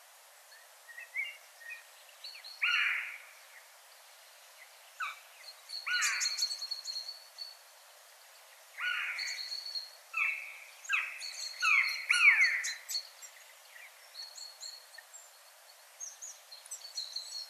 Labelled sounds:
Common Buzzard (Buteo buteo)
- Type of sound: call